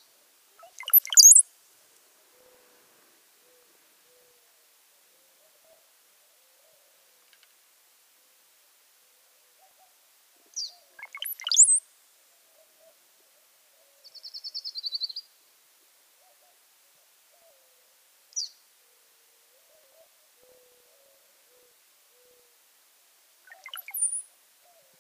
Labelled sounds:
Brown-headed Cowbird (Molothrus ater)
- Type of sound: song